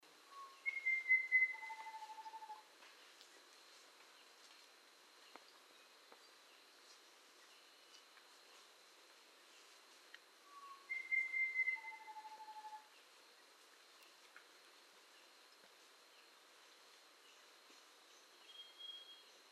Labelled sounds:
Rufous-and-white Wren (Thryophilus rufalbus)
- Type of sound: song
- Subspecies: rufalbus
- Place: Canada Honda, near El Triunfo, Chiapas, Mexico
- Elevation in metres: 1700
- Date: 2015-03-26 11:56